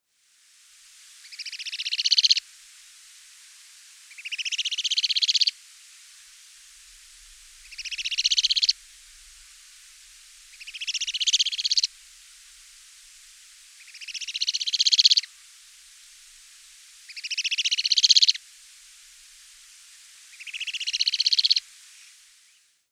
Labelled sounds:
Cordilleran Canastero (Asthenes modesta)
- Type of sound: song
- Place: Farellones, Region Metropolitana, Chile
- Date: 2003-10-14